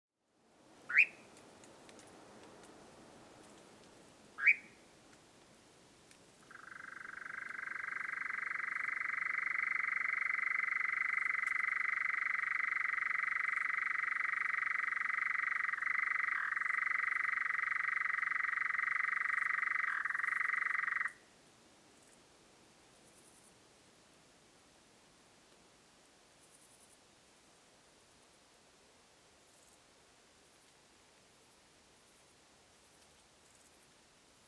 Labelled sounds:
European Nightjar (Caprimulgus europaeus)
- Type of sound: call, song
- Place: Embres-et-Castelmaure, Aude, Occitanie, France
- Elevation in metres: 440
- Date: 2022-08-05 05:35